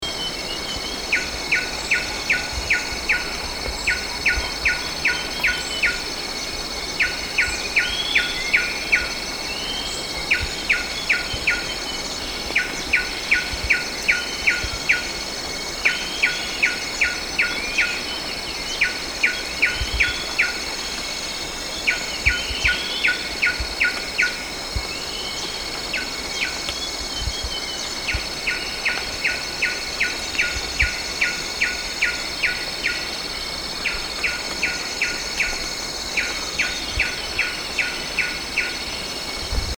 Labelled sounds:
Pin-striped Tit-Babbler (Mixornis gularis)
- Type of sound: call
- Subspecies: gularis
- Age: adult
- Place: Telecom loop. Fraser's Hill (Bukit Fraser), Pahang, Malaysia
- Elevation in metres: 1300
- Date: 2022-06-02 07:00